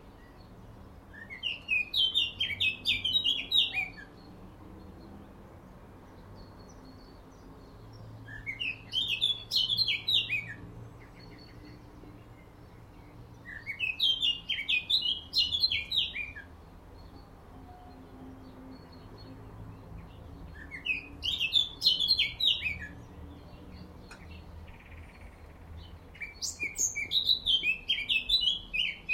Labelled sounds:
Eurasian Blackcap (Sylvia atricapilla)
- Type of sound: song